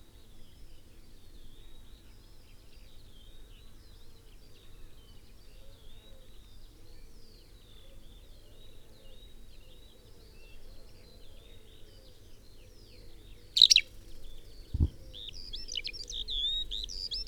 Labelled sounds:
Eurasian Skylark (Alauda arvensis)
- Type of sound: song